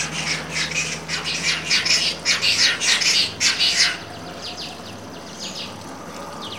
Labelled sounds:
Fasciated Wren (Campylorhynchus fasciatus)
- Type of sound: song
- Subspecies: pallescens
- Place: Manabí: 1 km N Río Ayampe, Ecuador
- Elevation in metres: 10
- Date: 2017-11-16 07:00